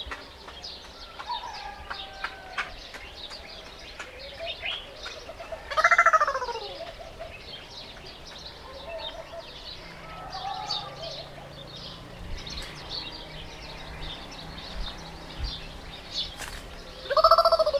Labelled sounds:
Mourning Collared Dove (Streptopelia decipiens)